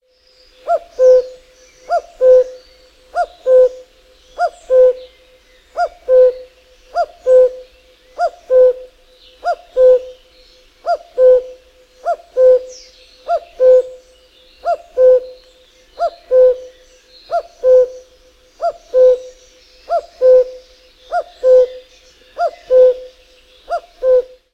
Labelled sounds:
Common Cuckoo (Cuculus canorus)
- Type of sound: song
- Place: Białowieża, Podlaskie Voivodeship, Poland
- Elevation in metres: 150
- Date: 2011-05-21 07:00